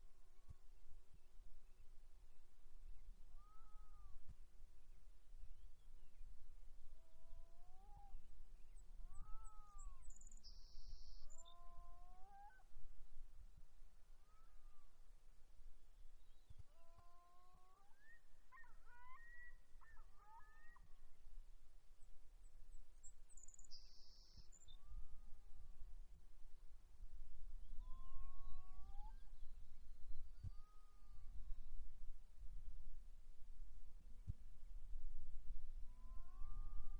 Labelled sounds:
Pacific Loon (Gavia pacifica)
- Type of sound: call
- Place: Pamitchtuk Lake, Alaska, United States
- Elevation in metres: 565
- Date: 2019-06-18
- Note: Site located above the northern shoreline of Pamitchtuk Lake, about 45 meters from the shore. The slope above the site was thick with low vegetation. Soil between the shore and the microphone was very soft, fine textured, and muddy. Viereck Class II.C.1.a. Closed Low Dwarf Birch Scrub